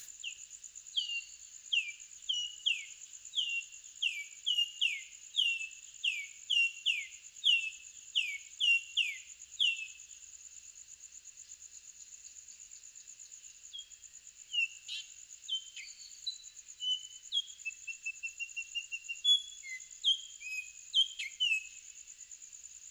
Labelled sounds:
Altamira Oriole (Icterus gularis)
- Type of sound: song
- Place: Villahermosa, Centro, Tabasco, Mexico
- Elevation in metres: 10
- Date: 2024-04-05 05:46